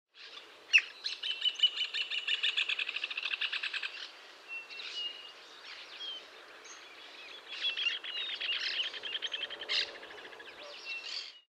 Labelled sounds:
Rufous Hornero (Furnarius rufus)
- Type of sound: song
- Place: Miramar west side, Córdoba, Argentina
- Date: 2013-10-27 17:00